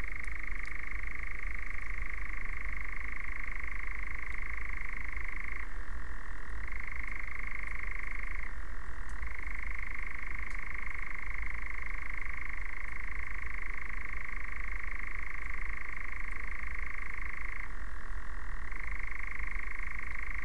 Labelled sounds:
European Nightjar (Caprimulgus europaeus)